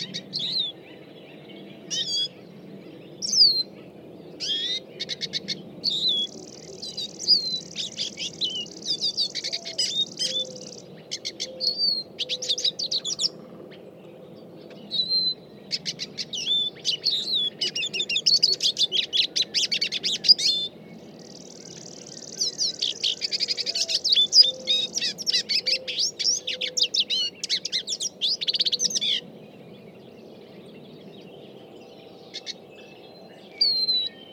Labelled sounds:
Lesser Goldfinch (Spinus psaltria)
- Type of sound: song